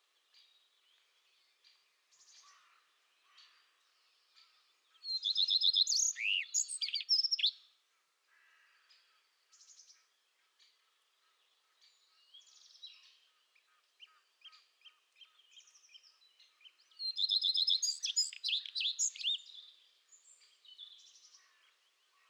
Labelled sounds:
Common Redstart (Phoenicurus phoenicurus)
- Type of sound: song